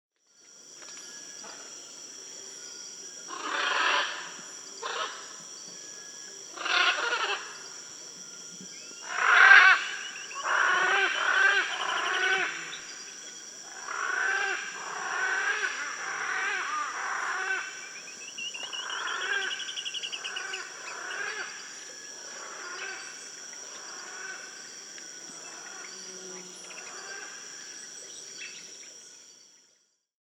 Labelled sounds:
Blue-and-yellow Macaw (Ara ararauna)